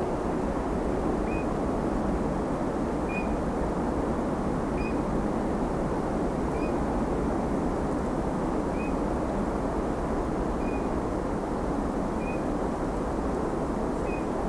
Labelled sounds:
Eurasian Bullfinch (Pyrrhula pyrrhula)